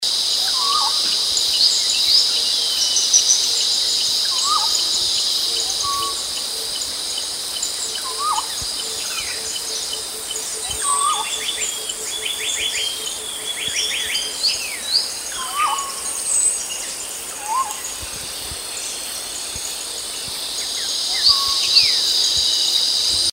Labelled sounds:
Western Oriole (Oriolus brachyrynchus)
- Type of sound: song
- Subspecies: brachyrynchus
- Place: Aboabo, Kakum National Park, Ghana
- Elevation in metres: 200
- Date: 2010-03-05